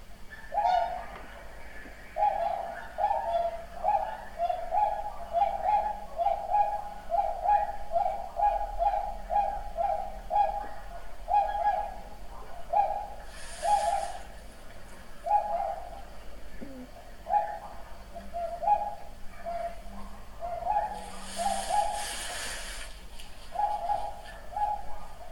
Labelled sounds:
Tundra Swan (Cygnus columbianus)
- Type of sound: call